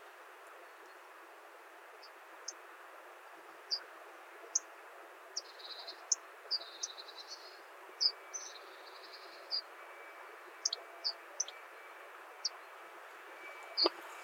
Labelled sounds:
Yellowhammer (Emberiza citrinella)